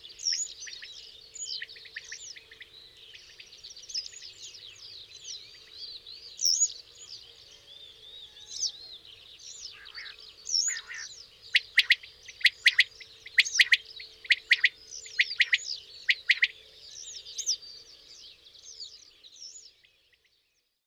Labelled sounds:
Common Quail (Coturnix coturnix)
- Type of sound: song